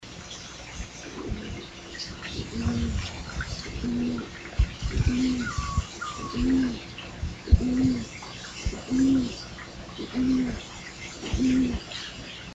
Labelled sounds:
Band-tailed Pigeon (Patagioenas fasciata)
- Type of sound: song
- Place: El Porongo - RVS Laquipampa, Peru
- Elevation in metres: 2100
- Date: 2010-11-12 7:00